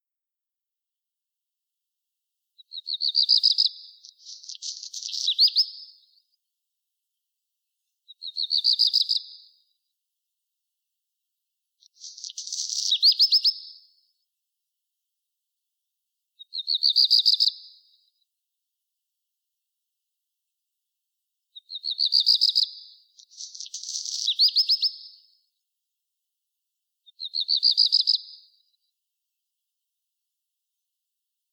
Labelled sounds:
Black Redstart (Phoenicurus ochruros)
- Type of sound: song
- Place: Essen-Werden, Ruhrgebiet, Nordrhein-Westfalen, Germany
- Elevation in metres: 60
- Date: 2016-06-05 04:09